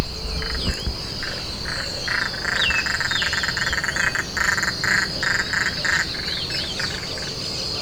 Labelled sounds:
Gilded Barbet (Capito auratus)
- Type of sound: call
- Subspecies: punctatus
- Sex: male
- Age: adult
- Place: Quebrada Mishquiyacu, Moyobamba, San Martin, Peru
- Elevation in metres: 1100
- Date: 2022-11-13 06:30